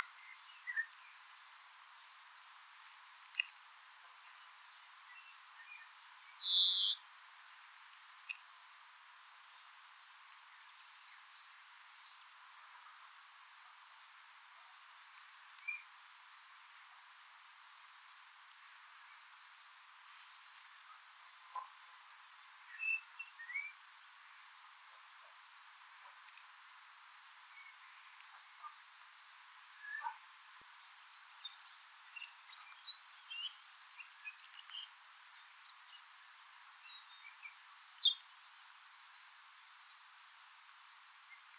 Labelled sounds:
Yellowhammer (Emberiza citrinella)
- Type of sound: song
- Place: Berlin, Berlin, Germany
- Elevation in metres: 40
- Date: 2017-03-22 08:30